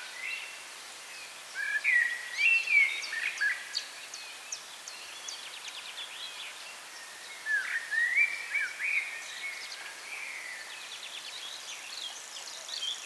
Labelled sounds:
Common Blackbird (Turdus merula)
- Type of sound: song